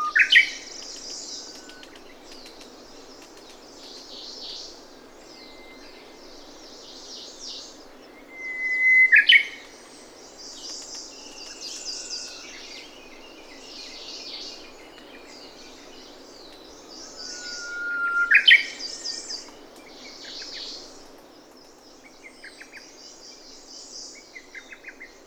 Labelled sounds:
Japanese Bush Warbler (Horornis diphone)
- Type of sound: song